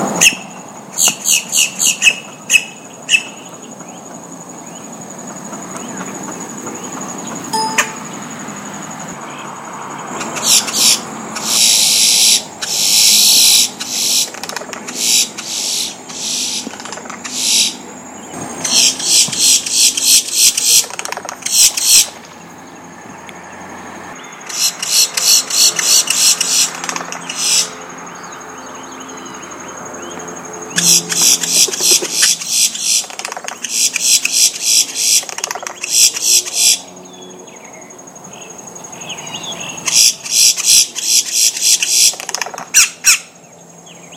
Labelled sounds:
Boat-tailed Grackle (Quiscalus major)
- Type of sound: call, song
- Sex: male
- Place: Shark Valley, Everglades National Park, FL, United States
- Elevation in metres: 0
- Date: 2013-03-19 11:00